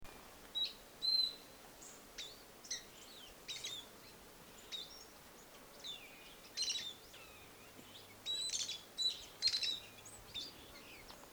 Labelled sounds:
Northern Beardless Tyrannulet (Camptostoma imberbe)
- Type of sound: call
- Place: Sonora, Mexico
- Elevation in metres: 550
- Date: 2013-12-13 10:00
- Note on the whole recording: Calling from canopy of tropical deciduous forest at the edge of a dry wash